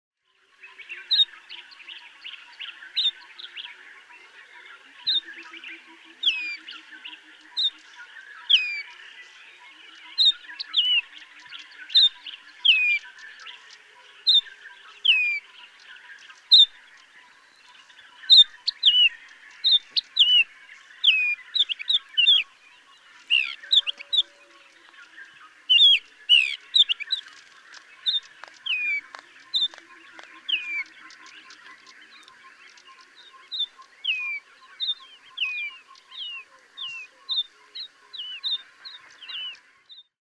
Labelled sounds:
Angolan Lark (Mirafra angolensis)